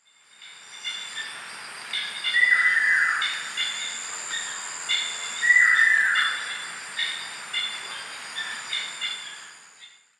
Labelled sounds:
Great Eared Nightjar (Lyncornis macrotis)
- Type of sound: song
- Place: near Haew Suwat Waterfall, Khao Yai National Park, Thailand
- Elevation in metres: 650
- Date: 2016-04-26 21:30